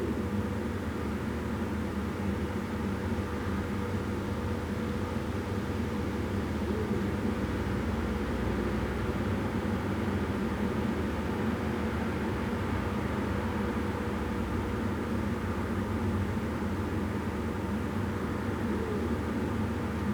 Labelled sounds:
Eurasian Eagle-Owl (Bubo bubo)
- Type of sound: song